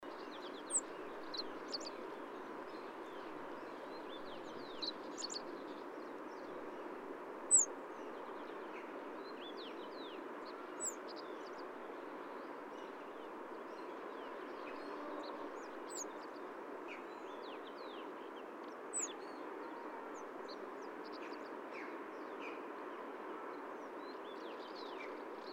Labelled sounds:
Godlewski's Bunting (Emberiza godlewskii)
- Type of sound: call, song
- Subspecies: godlewskii
- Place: near Uliastai, Mongolia
- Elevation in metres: 2560
- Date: 2013-05-29 08:51